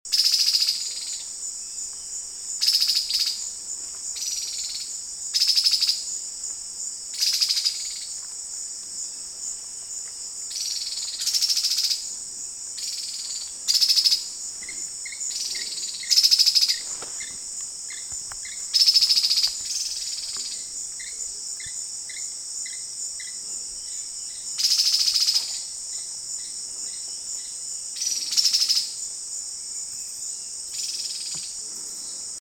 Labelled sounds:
Silvered Antbird (Sclateria naevia)
- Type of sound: song
- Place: Caño Lagunilla - Morelia, Caquetá, Colombia
- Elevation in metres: 260
- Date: 2021-04-25 13:00